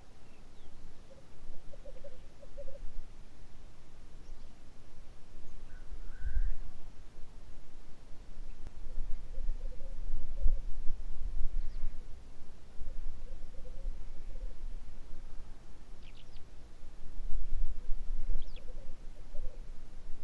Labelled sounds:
Black Grouse (Lyrurus tetrix)